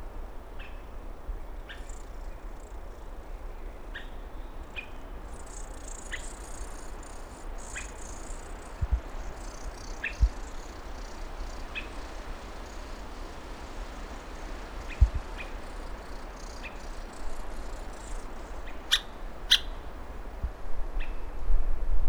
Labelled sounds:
Eurasian Three-toed Woodpecker (Picoides tridactylus)
- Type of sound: alarm call